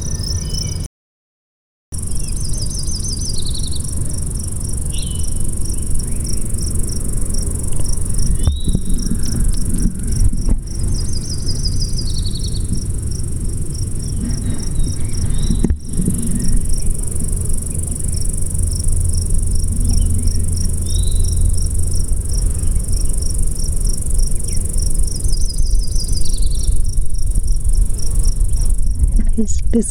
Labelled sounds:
Myrtle Warbler (Setophaga coronata)
- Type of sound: song